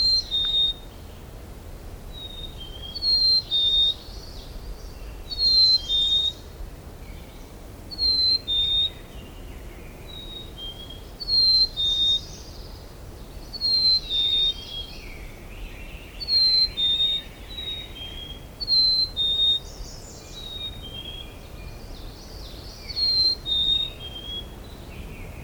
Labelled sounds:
Black-capped Chickadee (Poecile atricapillus)